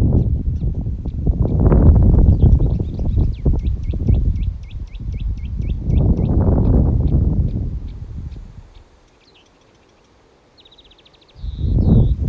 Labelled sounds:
Marsh Warbler (Acrocephalus palustris)
- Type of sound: song